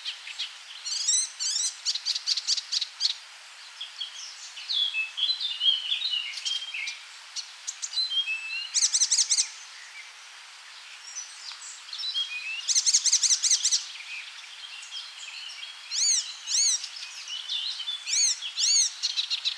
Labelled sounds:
Icterine Warbler (Hippolais icterina)